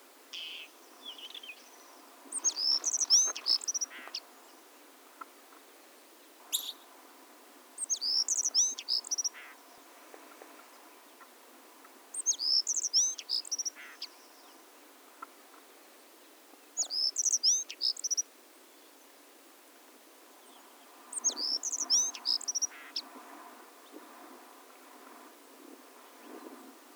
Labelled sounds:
Kozlov's Accentor (Prunella koslowi)
- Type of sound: song